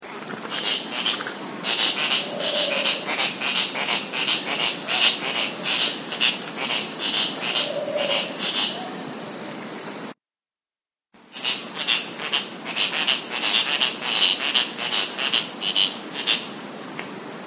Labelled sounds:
Masked Tityra (Tityra semifasciata)
- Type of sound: call
- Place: Serranía Pilón, Pilón Lajas Biosphere Reserve, Beni, Bolivia
- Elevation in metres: 350
- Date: 1998-02-06 9:28
- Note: A pair. Both birds perched close to the top of a tree. At 650 m. LNS #88042